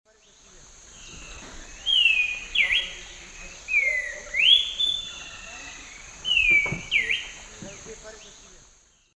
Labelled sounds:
Varzea Schiffornis (Schiffornis major)
- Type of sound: song
- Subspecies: major
- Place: Sucumbíos: Limoncocha, Ecuador
- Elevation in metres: 255